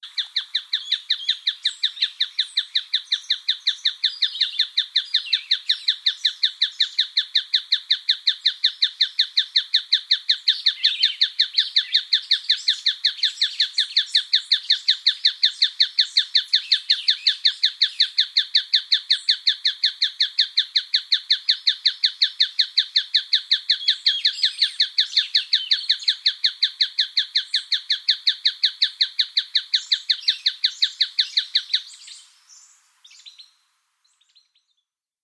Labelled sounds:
Mouse-colored Tapaculo (Scytalopus speluncae)
- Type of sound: song
- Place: Pico da Caledônia, Nova Friburgo, RJ, Brazil
- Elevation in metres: 1800
- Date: 2015-10-01 07:00